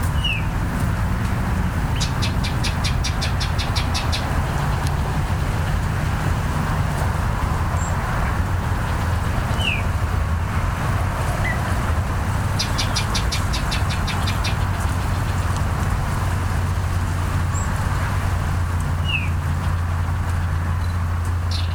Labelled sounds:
Yellow-breasted Chat (Icteria virens)
- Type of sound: song